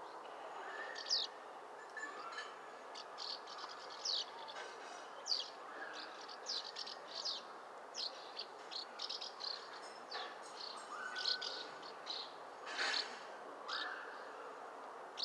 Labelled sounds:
Common House Martin (Delichon urbicum)
- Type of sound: flight call